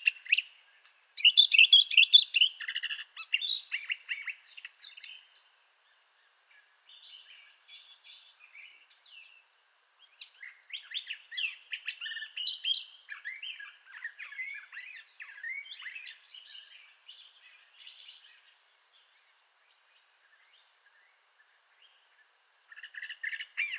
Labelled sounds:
Curve-billed Thrasher (Toxostoma curvirostre)